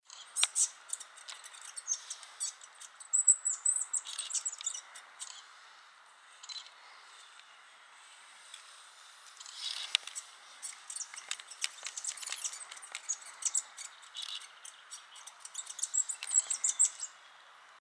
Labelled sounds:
New Zealand Fantail (Rhipidura fuliginosa)
- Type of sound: song
- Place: Gunn Lake Nature Trail, Fiordland National Park, Southland District, Southland, New Zealand
- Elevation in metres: 480
- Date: 2014-11-25 11:30